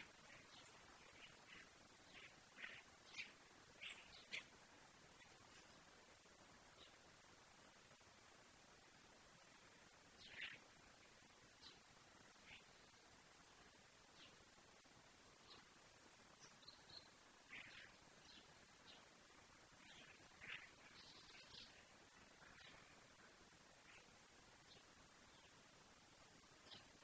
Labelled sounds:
Common Starling (Sturnus vulgaris)